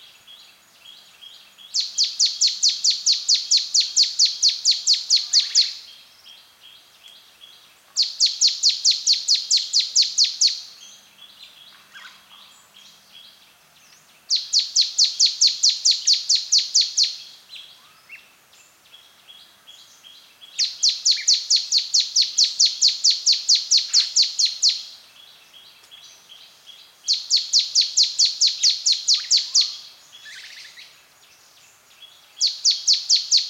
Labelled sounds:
Rufescent Prinia (Prinia rufescens)
- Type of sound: call